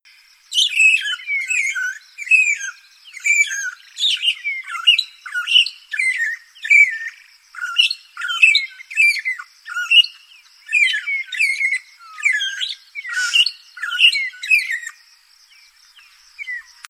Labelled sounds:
Magpie Shrike (Urolestes melanoleucus)
- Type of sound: song
- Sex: male
- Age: adult
- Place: Punda Maria area, Kruger National Park, Limpopo, South Africa
- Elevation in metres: 480
- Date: 2020-02-22 06:00
- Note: A group of three birds interacting in a dead tree